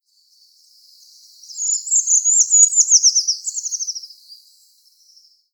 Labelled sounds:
Eurasian Treecreeper (Certhia familiaris)
- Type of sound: song
- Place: Riesewohld, Dithmarschen, Schleswig-Holstein, Germany
- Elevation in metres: 40
- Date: 2012-03-18 07:25
- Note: In mixed forest. Sound was trapped